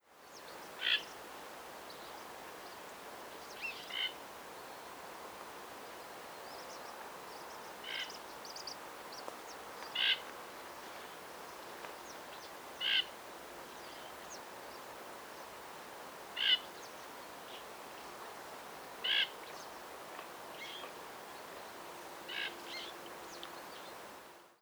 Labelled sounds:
Great Reed Warbler (Acrocephalus arundinaceus)
- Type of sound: begging call, call
- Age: juvenile
- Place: Aardlapalu, Kastre Rural Municipality, Tartu maakond, Estonia
- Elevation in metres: 30
- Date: 2022-08-08 06:00